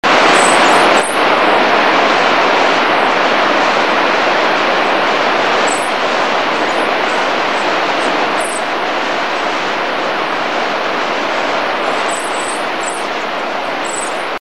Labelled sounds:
Yellow-whiskered Bush Tanager (Chlorospingus parvirostris)
- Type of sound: call?
- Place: near Mocoa, Pitalito-Mocoa road, Cauca, Colombia
- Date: 1997-10-12 00:00